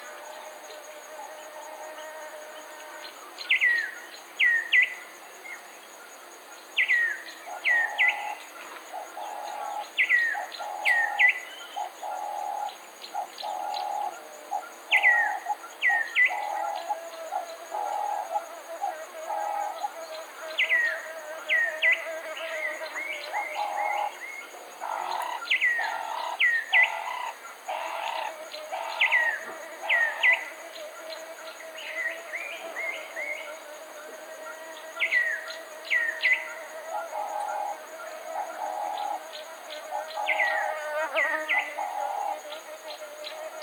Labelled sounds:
Ring-necked Dove (Streptopelia capicola)
- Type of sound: song
- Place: Ruaha Hilltop Lodge, Iringa Region, Tanzania
- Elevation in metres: 1000
- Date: 2018-12-31 06:00